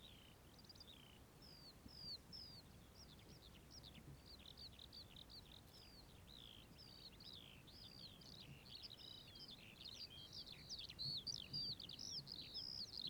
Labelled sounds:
Eurasian Skylark (Alauda arvensis)
- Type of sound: song